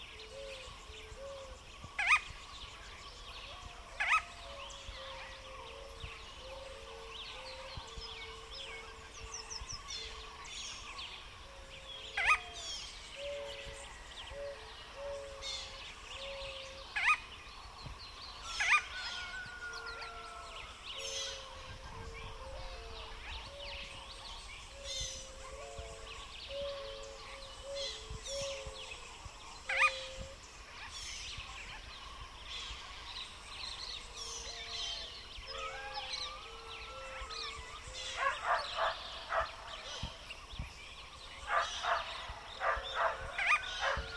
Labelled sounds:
Cuban Green Woodpecker (Xiphidiopicus percussus)
- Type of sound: song